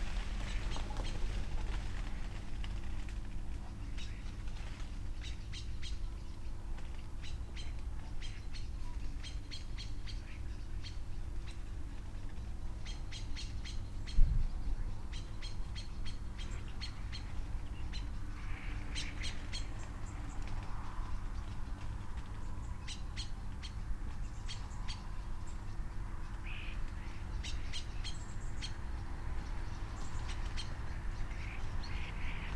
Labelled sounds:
Common Blackbird (Turdus merula)